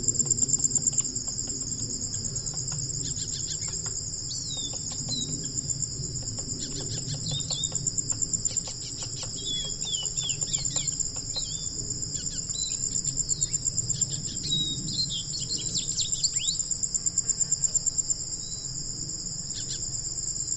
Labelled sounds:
Lesser Goldfinch (Spinus psaltria)
- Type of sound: song